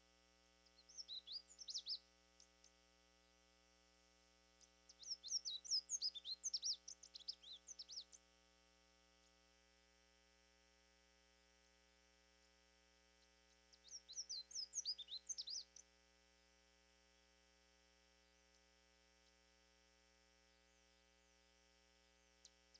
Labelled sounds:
Canada Warbler (Cardellina canadensis)
- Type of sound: song